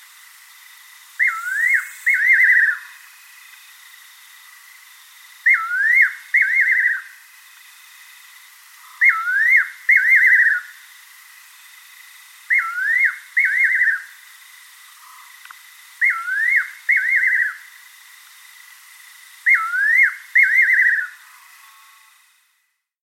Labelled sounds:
Fiery-necked Nightjar (Caprimulgus pectoralis)
- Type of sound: song